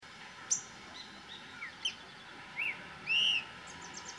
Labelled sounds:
Yellow-bellied Elaenia (Elaenia flavogaster)
- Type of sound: call
- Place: Fusagasugá, Cundinamarca, Barrio Manila, Colombia
- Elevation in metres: 1700
- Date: 2020-10-02 15:50